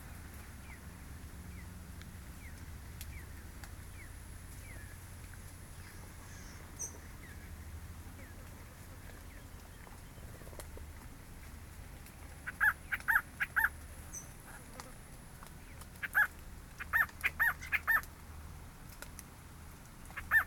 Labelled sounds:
Rio Branco Antbird (Cercomacra carbonaria)
- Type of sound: song